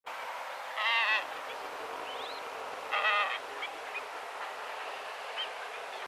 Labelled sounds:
Glossy Ibis (Plegadis falcinellus)
- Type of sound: flight call
- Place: brazo del este, sevilla, andalucía, Spain
- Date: 2015-03-20
- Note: Rice plantations mixed with aerials and natural vegetation. Una zona donde se planta arroz mezclada con canales inundados con algo de vegetación natural y zonas valdías